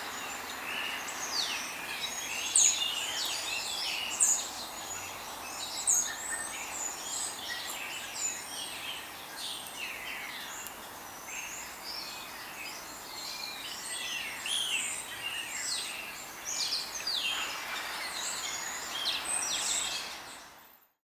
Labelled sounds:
Spotless Starling (Sturnus unicolor)